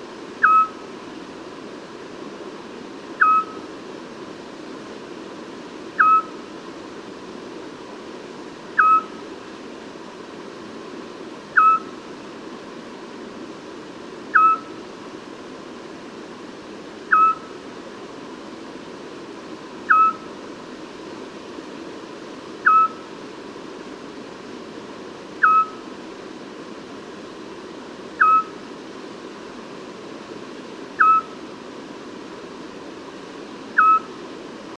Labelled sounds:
Eurasian Scops Owl (Otus scops)
- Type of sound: song